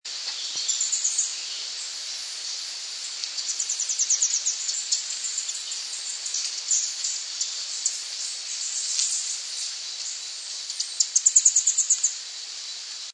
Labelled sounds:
Guira Tanager (Hemithraupis guira)
- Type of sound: call, song
- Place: Engenho Cachoeira Linda, Barreiros, Pernambuco, Brazil
- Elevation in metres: 80
- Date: 2006-03-12 06:40